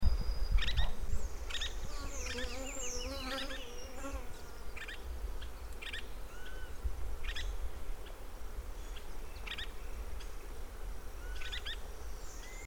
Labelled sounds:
Yellow-fronted Woodpecker (Melanerpes flavifrons)
- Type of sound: song
- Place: Forestal Belga (Cruce Caballero), San Pedro, Misiones, Argentina
- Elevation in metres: 420
- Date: 2019-10-15 09:00
- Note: BLL526-38 "AVES ARGENTINAS/AOP Inventario Fauna"